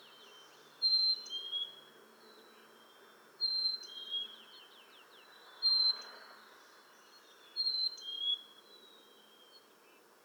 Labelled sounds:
Black-capped Chickadee (Poecile atricapillus)
- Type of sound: song